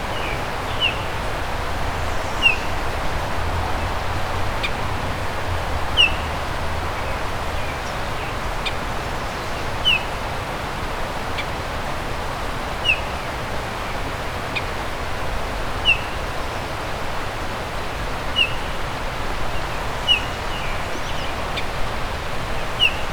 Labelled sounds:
Bullock's Oriole (Icterus bullockii)